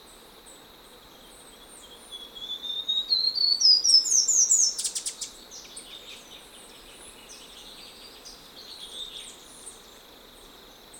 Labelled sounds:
Yungas Warbler (Basileuterus punctipectus)
- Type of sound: song
- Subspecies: punctipectus
- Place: Florida, Departamento de Santa Cruz, Bolivia
- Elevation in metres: 2100
- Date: 2021-03-10 09:04